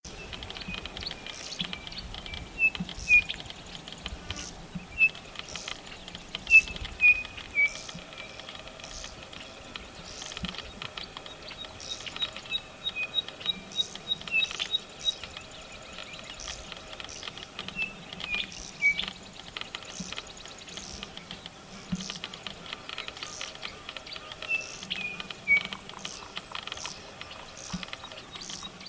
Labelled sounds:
Chinspot Batis (Batis molitor)
- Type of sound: song
- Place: Grahamstown, Western District, Eastern Cape, South Africa
- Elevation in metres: 550
- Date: 2015-03-28 14:30
- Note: Bird seen singing from an Acacia Karoo tree